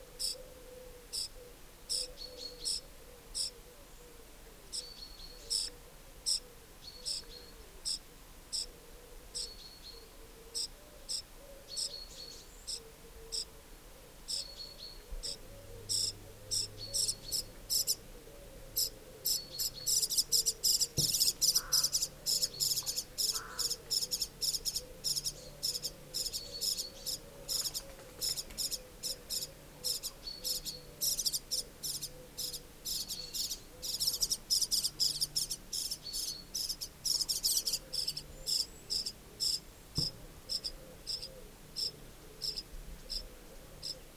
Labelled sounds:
Common Starling (Sturnus vulgaris)